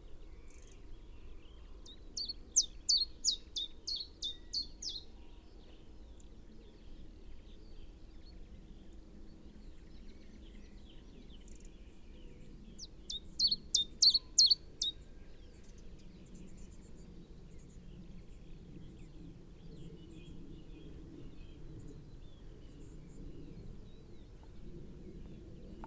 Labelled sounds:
Common Chiffchaff (Phylloscopus collybita)